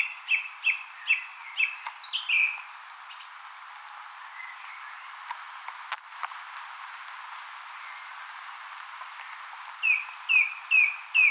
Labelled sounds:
Song Thrush (Turdus philomelos)
- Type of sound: song